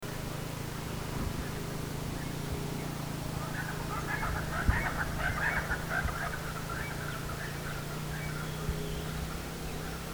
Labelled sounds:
East Brazilian Chachalaca (Ortalis araucuan)
- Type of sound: song
- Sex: female, male
- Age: adult
- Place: Campina do Bananal, Brazil
- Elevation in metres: 1200
- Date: 2022-02-28 07:30